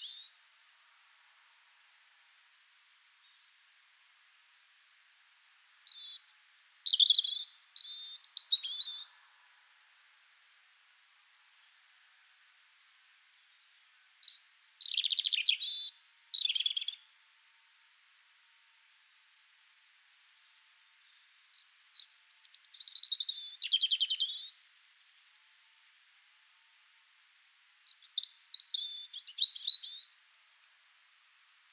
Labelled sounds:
European Robin (Erithacus rubecula)
- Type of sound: song